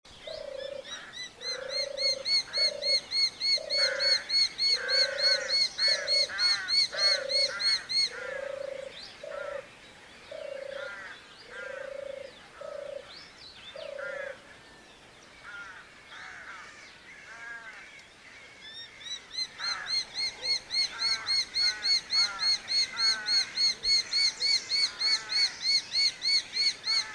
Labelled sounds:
Eurasian Hobby (Falco subbuteo)
- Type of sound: call
- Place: Aydarly, Kazakhstan
- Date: 2009-05-22 10:00